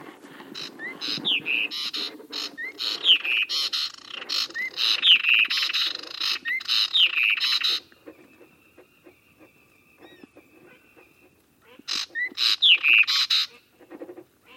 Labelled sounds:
Apolinar's Wren (Cistothorus apolinari)
- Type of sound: song
- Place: PNN Sumapáz, laguna de Chisacá, Colombia
- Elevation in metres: 3700
- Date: 2017-01-18 08:00